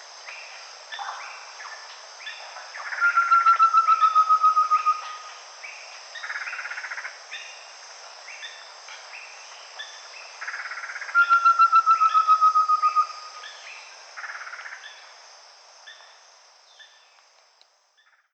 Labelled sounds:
Amazonian Pygmy Owl (Glaucidium hardyi)
- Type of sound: song